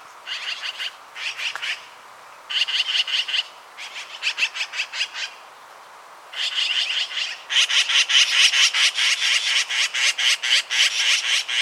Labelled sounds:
Yellow-billed Magpie (Pica nuttalli)
- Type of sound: call